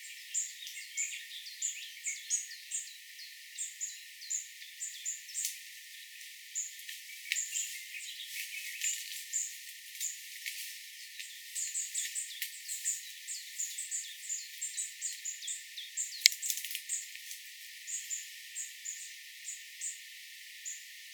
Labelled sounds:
Hawfinch (Coccothraustes coccothraustes)
- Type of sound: call